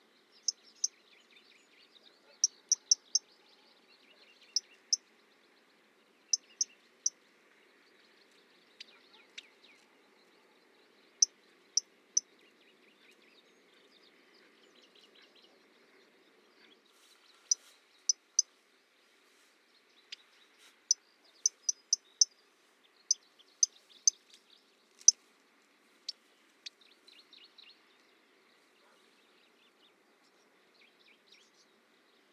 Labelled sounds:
Pallas's Grasshopper Warbler (Helopsaltes certhiola)
- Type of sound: call
- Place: Kabansky District, Buryatia, Russian Federation
- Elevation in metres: 440
- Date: 2019-06-26 05:00